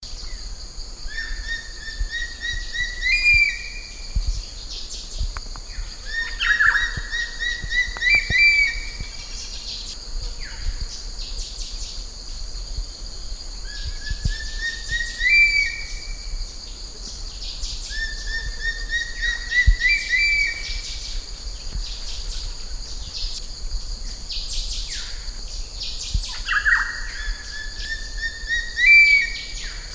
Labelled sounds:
Changeable Hawk-Eagle (Nisaetus cirrhatus)
- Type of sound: call
- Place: Huai Kha Khaeng Wildlife Sanctuary, Nakhon Sawan, Thailand
- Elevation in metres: 220
- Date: 2016-09-30 10:00